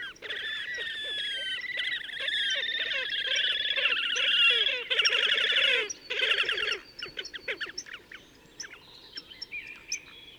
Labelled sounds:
Horned Grebe (Podiceps auritus)